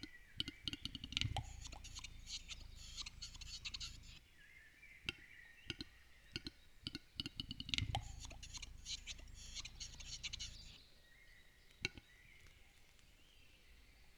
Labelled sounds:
Western Capercaillie (Tetrao urogallus)
- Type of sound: song